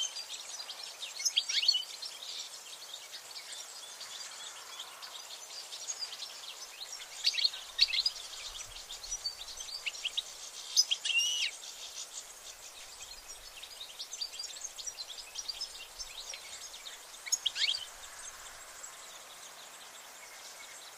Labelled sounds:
European Goldfinch (Carduelis carduelis)